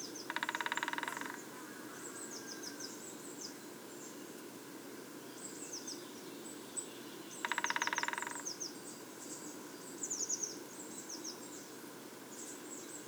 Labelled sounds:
Great Spotted Woodpecker (Dendrocopos major)
- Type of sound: call, drumming
- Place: Arrondissement de Bastia (near San-Martino-di-Lota), Haute-Corse, Corsica, France
- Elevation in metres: 240
- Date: 2024-04-07 08:00